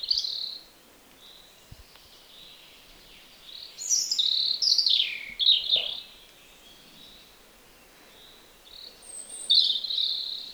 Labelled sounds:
European Robin (Erithacus rubecula)
- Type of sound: song